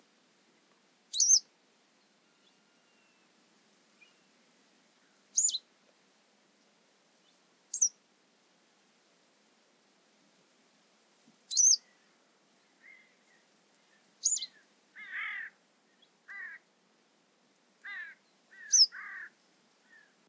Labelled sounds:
Western Yellow Wagtail (Motacilla flava)
- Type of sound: call
- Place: Storkower Salzwiesen (near Storkow (Mark)), Brandenburg, Germany
- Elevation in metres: 40
- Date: 2020-07-22 07:42